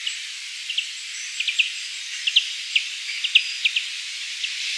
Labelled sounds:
European Greenfinch (Chloris chloris)
- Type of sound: flight call
- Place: Brin-sur-Seille, Meurthe-et-Moselle, Grand Est, France
- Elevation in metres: 240
- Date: 2017-02-04 10:00